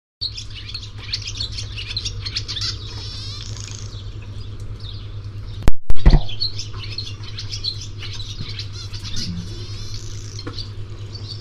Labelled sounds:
Barn Swallow (Hirundo rustica)
- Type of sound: Song
- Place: Villareal de san Carlos, Parque Nacional de Monfragüe, Extramadura, Spain
- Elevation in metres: 500
- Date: 2008-04-10